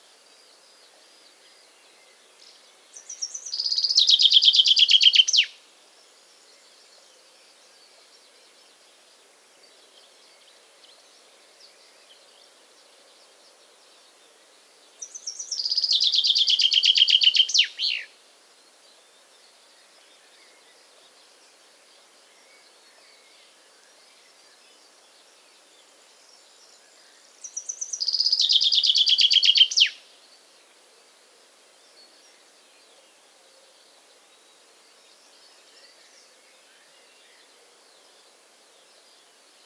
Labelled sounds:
Common Chaffinch (Fringilla coelebs)
- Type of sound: song
- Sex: male
- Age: adult
- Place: Landkreis Vorpommern-Greifswald (near Neuenkirchen), Mecklenburg-Vorpommern, Germany
- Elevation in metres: 0
- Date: 2021-06-23 21:05
- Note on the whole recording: Bird sat in a birch, about 10m over ground; Tascam DR-100 MKiii + 40 cm parabola; wav: 48 kHz, 24 bit; 1m42s; mp3: 320 kBps; HP 500 Hz 12 dB; 1m42s